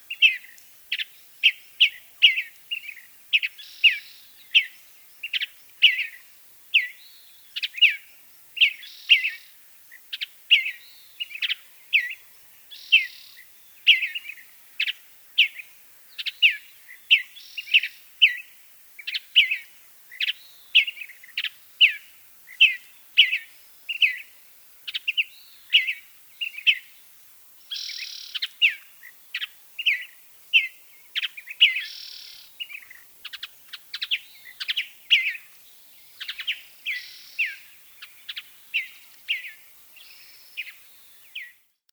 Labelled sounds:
Western Bluebird (Sialia mexicana)
- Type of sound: dawn song